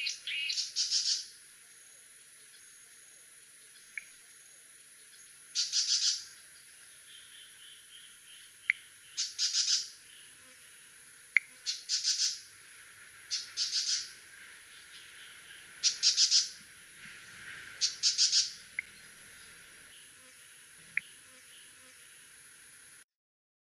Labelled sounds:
Orange Fruit Dove (Ptilinopus victor)
- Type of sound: song